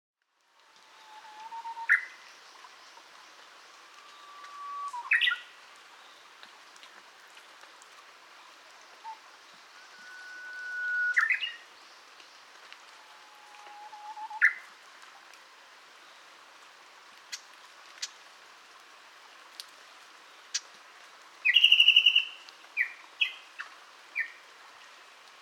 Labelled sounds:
Japanese Bush Warbler (Horornis diphone)
- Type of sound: song
- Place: Yambaru area, Okinawa, Japan
- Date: 2015-05-28 6:00